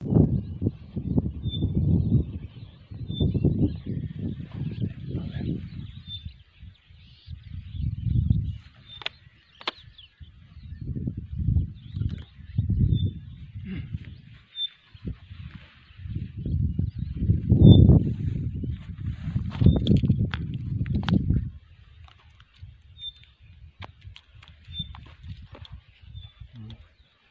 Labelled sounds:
Pygmy Batis (Batis perkeo)
- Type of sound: call
- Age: adult
- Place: Engikaret Lark plains, Arusha, Tanzania
- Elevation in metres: 1400
- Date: 2022-10-05 11:56